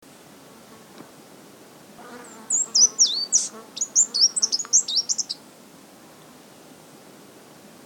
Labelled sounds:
Fairy Flycatcher (Stenostira scita)
- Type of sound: song
- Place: Karoo National Park, South Africa
- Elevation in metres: 1000
- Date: 2013-01-25 07:00